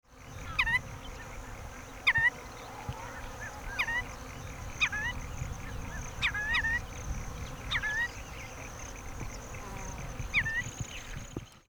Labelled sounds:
Senegal Lapwing (Vanellus lugubris)
- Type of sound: call
- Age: adult
- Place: Budalangi, Busia County, Kenya
- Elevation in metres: 1100
- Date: 2020-03-03 15:30